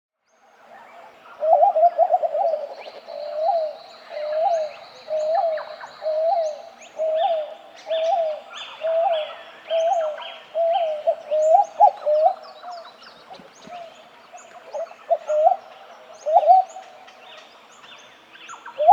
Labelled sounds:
Bar-shouldered Dove (Geopelia humeralis)
- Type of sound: call, song
- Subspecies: inexpectata
- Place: Twelve Mile Lagoon, Lakefield National Park, Queensland, Australia
- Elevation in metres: 50
- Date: 2018-09-04 08:00